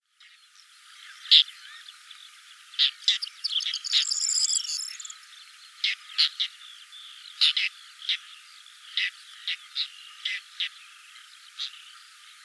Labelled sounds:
Whiskered Tern (Chlidonias hybrida)
- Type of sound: call
- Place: Kunhegyes, Tiszafüredi, Jasz-Nagykun-Szolnok, Hungary
- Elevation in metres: 90
- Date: 2013-05-08 11:39
- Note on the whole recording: Location very approximate! At meadows, reeds and cultivated farmland, partly actually submerged